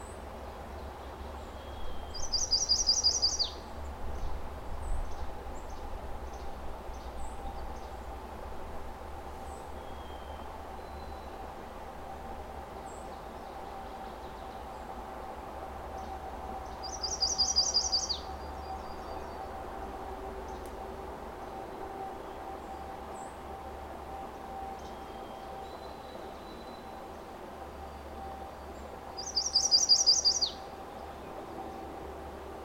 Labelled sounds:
Myrtle Warbler (Setophaga coronata)
- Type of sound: song
- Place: Sacré-Coeur (near Tadoussac), La Haute-Côte-Nord Regional County Municipality, Quebec, Canada
- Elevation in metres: 280
- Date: 2019-05-25 09:00
- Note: By J.P